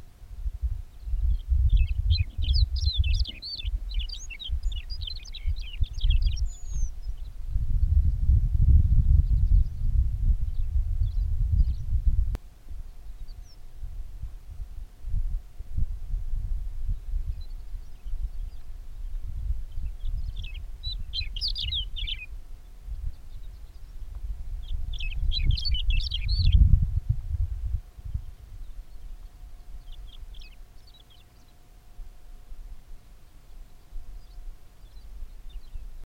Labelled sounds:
Thick-billed Longspur (Rhynchophanes mccownii)
- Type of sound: song